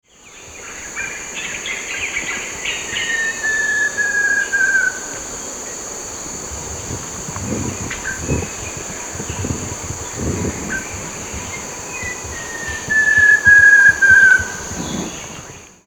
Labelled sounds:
Red-tailed Bristlebill (Bleda syndactylus)
- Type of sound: song
- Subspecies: woosnami
- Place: Zimmerman Plot, Kakamega Forest, Kenya
- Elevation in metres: 1600
- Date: 2017-03-29 09:30